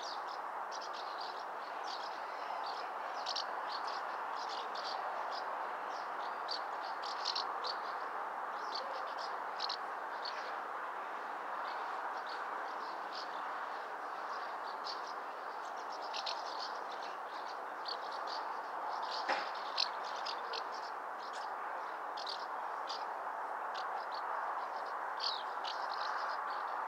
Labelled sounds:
Common House Martin (Delichon urbicum)
- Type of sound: flight call